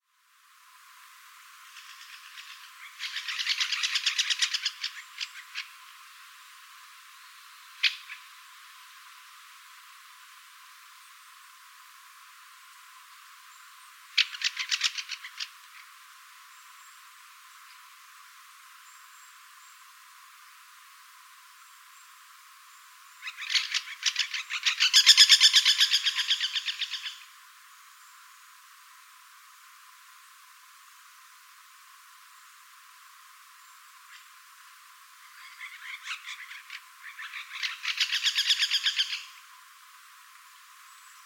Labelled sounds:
Great Spotted Woodpecker (Dendrocopos major)
- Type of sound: call, drumming
- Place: Riesewohld, Dithmarschen, Schleswig-Holstein, Germany
- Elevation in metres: 60
- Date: 2012-09-10
- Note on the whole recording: In mixed forest. At least 5 specimens chasing each other over 2 hours